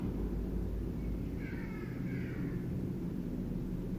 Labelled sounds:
Western Jackdaw (Coloeus monedula)
- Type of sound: call
- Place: Region Hannover (near Uetze), Niedersachsen, Germany
- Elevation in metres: 50
- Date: 2021-05-03 20:00